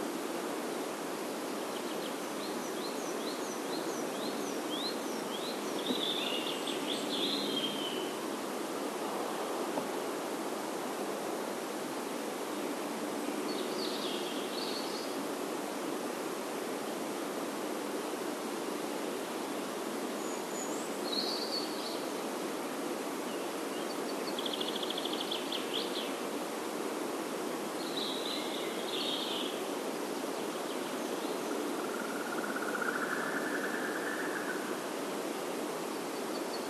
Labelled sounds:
Common Cuckoo (Cuculus canorus)
- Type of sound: trillern